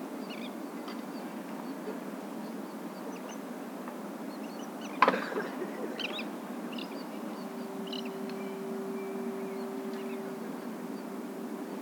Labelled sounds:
Elegant Tern (Thalasseus elegans)
- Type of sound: call